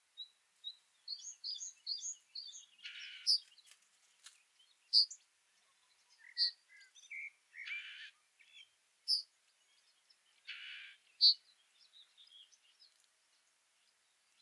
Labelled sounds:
Yellowhammer (Emberiza citrinella)
- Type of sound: song
- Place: Saint-Amand-les-Eaux, Nord, Hauts-de-France, France
- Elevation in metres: 20
- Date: 2019-06-19 06:00